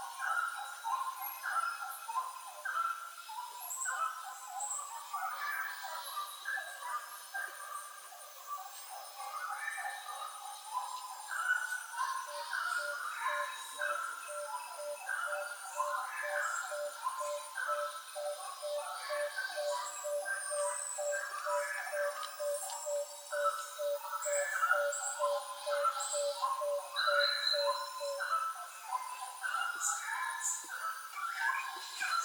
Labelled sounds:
Grey-cowled Wood Rail (Aramides cajaneus)
- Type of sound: song